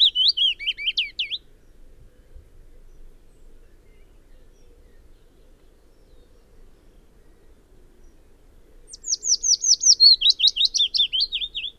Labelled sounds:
Willow Warbler (Phylloscopus trochilus)
- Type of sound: song